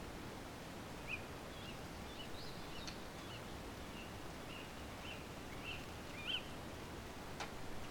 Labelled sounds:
Tawny Owl (Strix aluco)
- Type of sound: call
- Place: Great Britain (near London), Greater London, England, United Kingdom
- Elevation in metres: 70
- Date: 2021-03-03 03:03